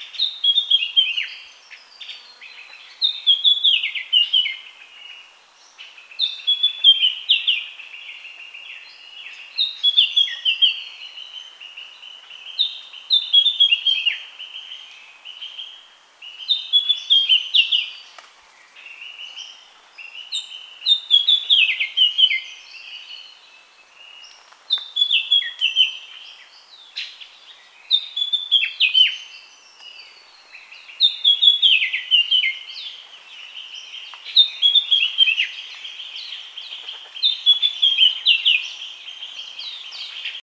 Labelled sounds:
Sharpe's Akalat (Sheppardia sharpei)
- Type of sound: song